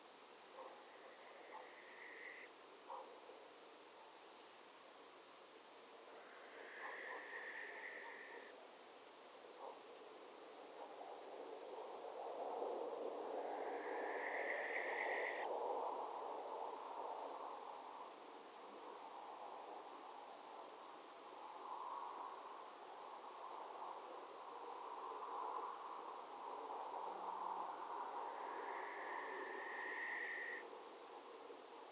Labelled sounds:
Western Barn Owl (Tyto alba)
- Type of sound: flight call
- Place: Ireland (near Upper Rathduff), Cork, County Cork, Ireland
- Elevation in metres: 160
- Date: 2023-05-26 03:00